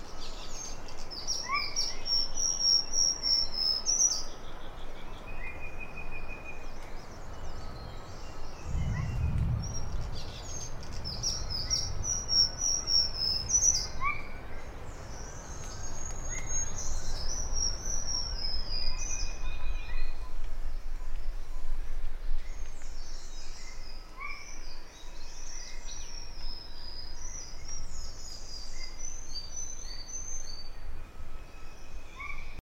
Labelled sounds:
White-gorgeted Flycatcher (Anthipes monileger)
- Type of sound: song